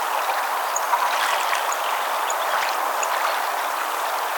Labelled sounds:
Rustic Bunting (Emberiza rustica)
- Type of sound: call
- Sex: female
- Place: Cressier, Neuchâtel, Neuchâtel, Switzerland
- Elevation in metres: 420
- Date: 2021-03-19 11:00
- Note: Extremely rare vagrant in Switzerland. It was the 10th record for the country and first since 1998. Bad recordins of the bird calling from a willow at about 100m distance, same ind. as XC630060